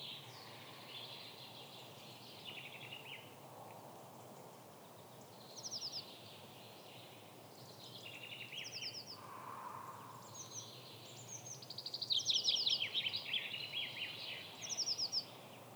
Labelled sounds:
Great Spotted Woodpecker (Dendrocopos major)
- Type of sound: drumming